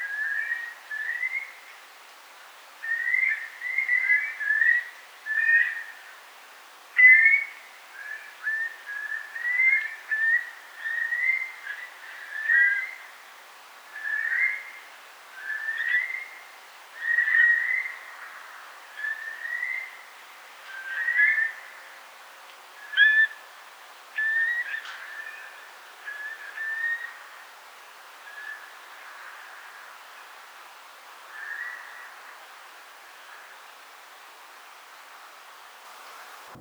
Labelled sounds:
Eurasian Curlew (Numenius arquata)